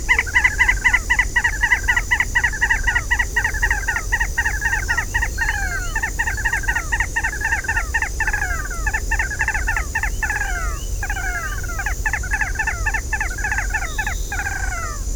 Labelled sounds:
Ash-throated Crake (Mustelirallus albicollis)
- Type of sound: duet
- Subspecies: albicollis
- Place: Baía Formosa, Armação dos Búzios, Rio de Janeiro, Brazil
- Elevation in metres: 0
- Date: 2020-11-17 07:00